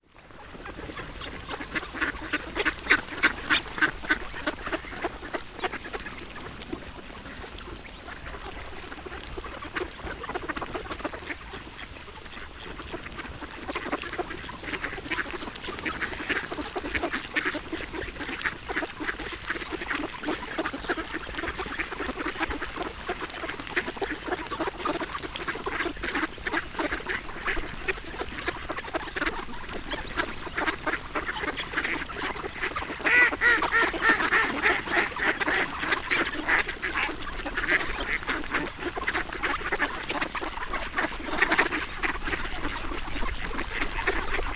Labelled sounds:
Mallard (Anas platyrhynchos)
- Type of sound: call
- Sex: female, male
- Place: Järvenpää, Helsinki, Uusimaa, Finland
- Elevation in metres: 40
- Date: 2019-12-15 10:30
- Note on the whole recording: Wintering flock of some 180 gathered in the usual site, in the edge of a public park